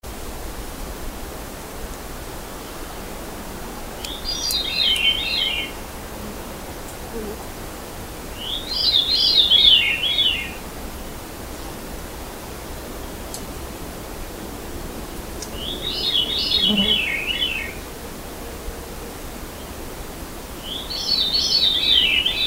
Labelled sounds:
Veery (Catharus fuscescens)
- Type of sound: song
- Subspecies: fuscescens
- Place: Cherohala Skyway, Huckleberry Knob, Nantahala National Forest, North Carolina, United States
- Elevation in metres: 1650
- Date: 2011-05-29
- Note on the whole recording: After playback of XC79482